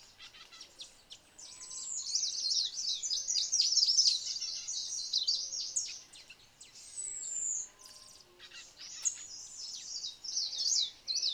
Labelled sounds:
Buff-barred Warbler (Phylloscopus pulcher)
- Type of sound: song